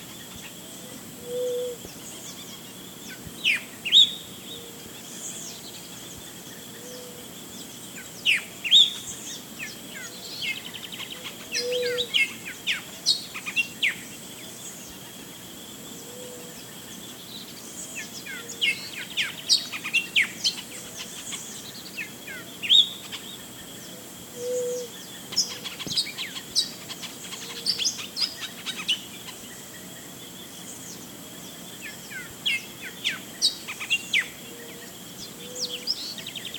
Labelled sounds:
Olivaceous Saltator (Saltator olivascens)